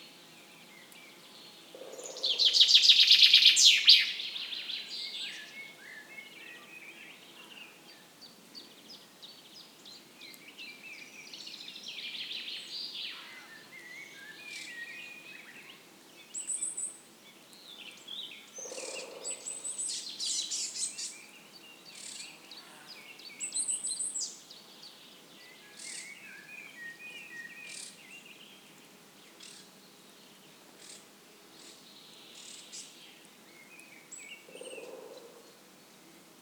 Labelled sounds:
Common Chaffinch (Fringilla coelebs)
- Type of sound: song